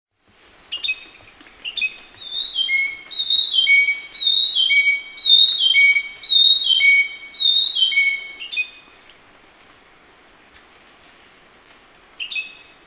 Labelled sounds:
Stripe-throated Wren (Cantorchilus leucopogon)
- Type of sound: call, song
- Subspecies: leucopogon
- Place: Playa de Oro, Esmeraldas Province, Ecuador
- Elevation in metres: 250
- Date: 2012-02-24 9:15
- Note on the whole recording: Natural vocalization. From up in canopy in tall primary forest